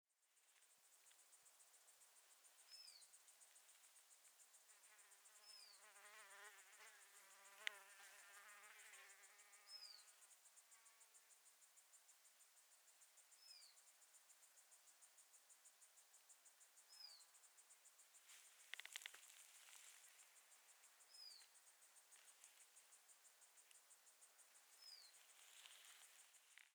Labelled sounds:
Blyth's Rosefinch (Carpodacus grandis)
- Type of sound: call
- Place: Zaamin Ultra (near Dardar), Zomin tumani, Jizzax viloyati, Uzbekistan
- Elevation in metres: 2200
- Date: 2021-06-16 12:07